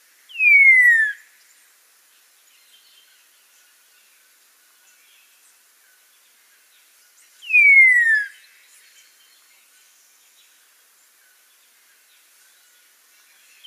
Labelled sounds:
Black-winged Saltator (Saltator atripennis)
- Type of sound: song